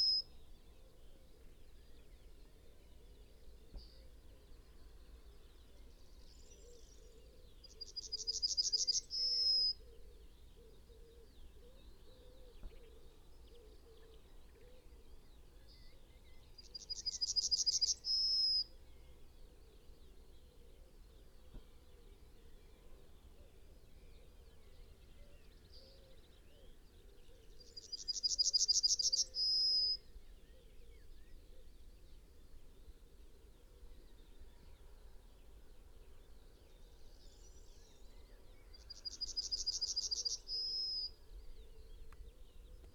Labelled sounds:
Yellowhammer (Emberiza citrinella)
- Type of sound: song